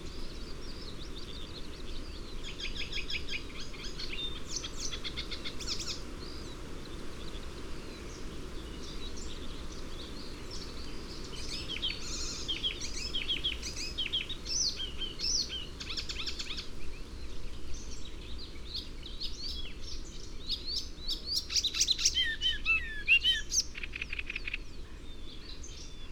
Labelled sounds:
Icterine Warbler (Hippolais icterina)
- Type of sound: song